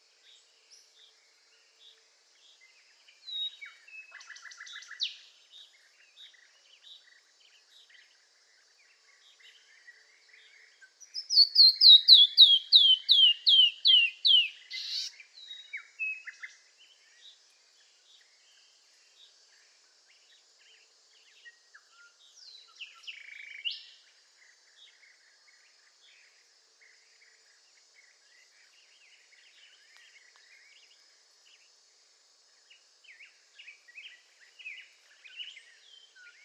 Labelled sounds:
Canyon Wren (Catherpes mexicanus)